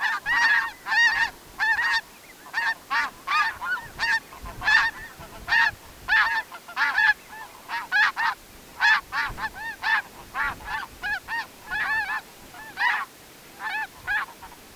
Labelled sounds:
Snow Goose (Anser caerulescens)